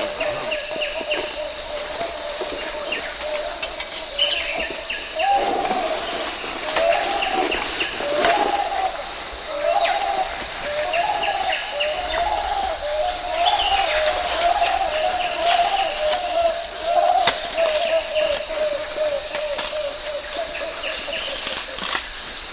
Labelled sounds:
Giant Ibis (Pseudibis gigantea)